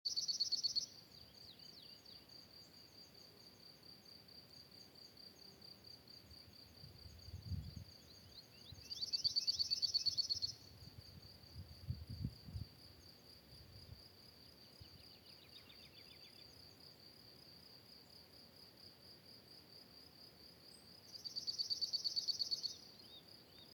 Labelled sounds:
Cirl Bunting (Emberiza cirlus)
- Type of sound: song
- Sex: male
- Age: adult
- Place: Casali del Manco, Province of Cosenza, Calabria, Italy
- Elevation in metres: 1700
- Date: 2023-07-08 10:23